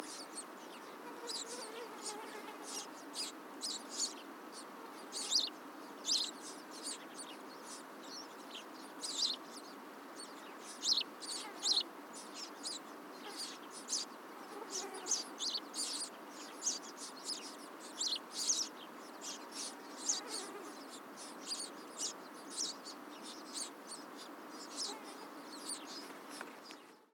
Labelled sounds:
Spanish Sparrow (Passer hispaniolensis)
- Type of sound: begging call, call
- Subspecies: transcaspicus
- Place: Qalshengel, Taukum Desert, Kazakhstan
- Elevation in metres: 420
- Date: 2023-06-08 16:30